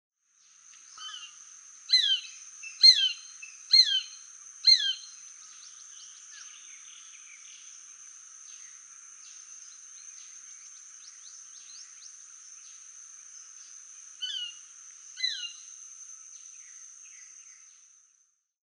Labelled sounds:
Shikra (Accipiter badius)
- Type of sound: call
- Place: Kitulgala village area, Sri Lanka
- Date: 2016-03-21 8:00